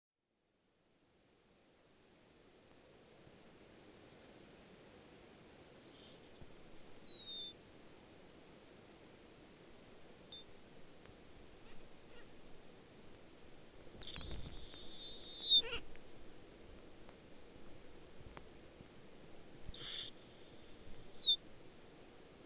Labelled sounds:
Snowy Owl (Bubo scandiacus)
- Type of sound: begging call, call
- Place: Norrbottens län, Sweden
- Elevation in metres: 400
- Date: 2015-07-13 17:39